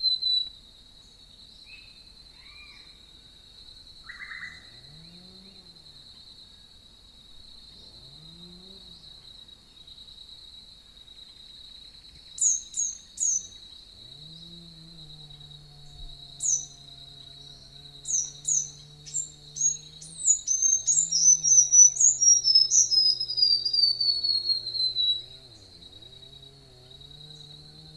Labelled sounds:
White-rimmed Warbler (Myiothlypis leucoblephara)
- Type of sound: song